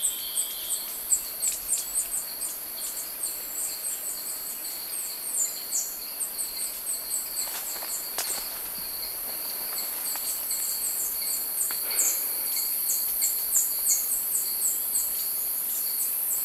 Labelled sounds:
Grey-crowned Tetraka (Xanthomixis cinereiceps)